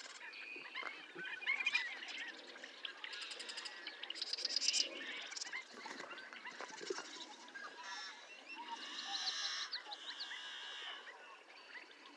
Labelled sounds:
Yellow-headed Blackbird (Xanthocephalus xanthocephalus)